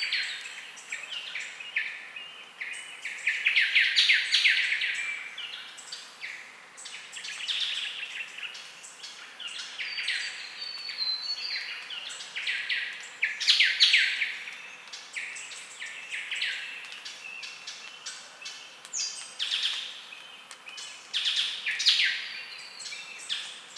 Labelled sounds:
White-cheeked Honeyeater (Phylidonyris niger)